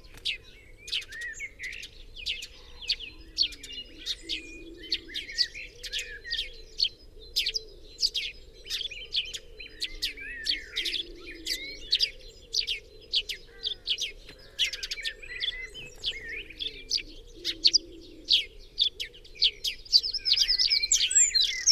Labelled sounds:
Eurasian Tree Sparrow (Passer montanus)